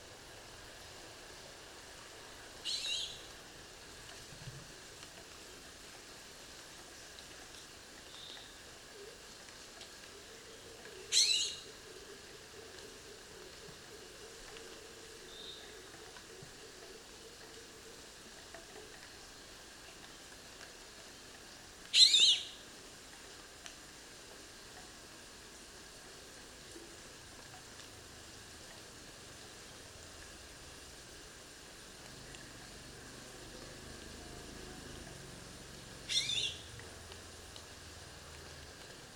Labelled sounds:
Large Cuckooshrike (Coracina macei)
- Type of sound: call
- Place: Meppayur, Kozhikode, Kerala, India
- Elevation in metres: 40
- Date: 2018-07-12 17:00